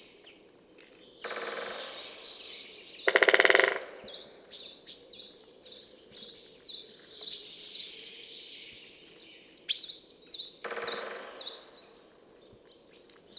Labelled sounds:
Great Spotted Woodpecker (Dendrocopos major)
- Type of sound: drumming
- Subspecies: anglicus
- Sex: male
- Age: adult
- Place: Loch a' Ghartain, Strath Spè, Na Gaidhealtachd, Scotland, United Kingdom
- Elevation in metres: 240
- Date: 2024-03-25 07:00
- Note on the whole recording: Two males drumming at each other in a pinewood around dawn